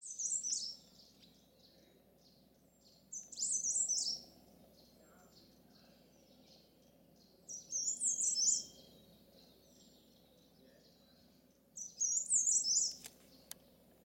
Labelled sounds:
Grey-hooded Warbler (Phylloscopus xanthoschistos)
- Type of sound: song
- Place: Baret, Almora, Uttarakhand, India
- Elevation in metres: 2100
- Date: 2018-04-21 07:00
- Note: The bird was foraging on the canopy singing